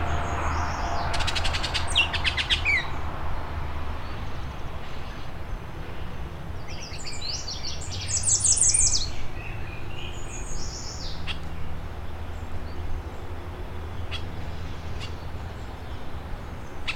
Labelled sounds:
American Redstart (Setophaga ruticilla)
- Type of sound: song